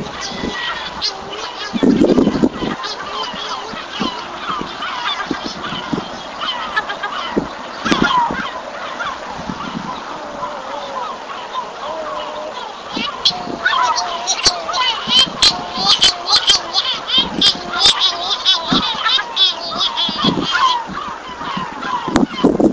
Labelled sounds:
Cory's Shearwater (Calonectris borealis)
- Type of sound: song